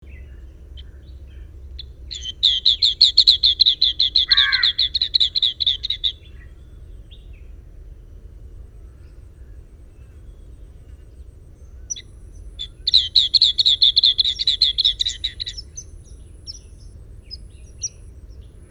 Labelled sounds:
Asian Green Bee-eater (Merops orientalis)
- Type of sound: call
- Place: Odxel, Goa, India
- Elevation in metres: 20
- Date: 2008-10-03 09:30